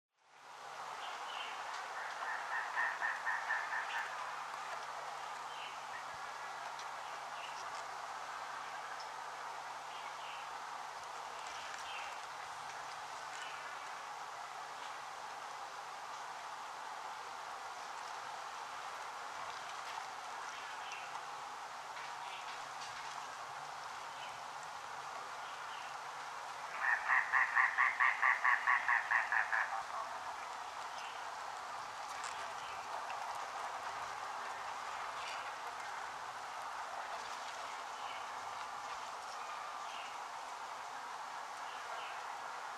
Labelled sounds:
Mangrove Cuckoo (Coccyzus minor)
- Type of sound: call, song
- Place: Sugarloaf Key, Monroe County, Florida, United States
- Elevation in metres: 0
- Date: 2014-07-05 12:42
- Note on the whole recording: not seen deep in mangroves, presumed Mangrove Cuckoo faintly calling at 0:48, I think it is a second bird intervals shortened to remove handling and wind noise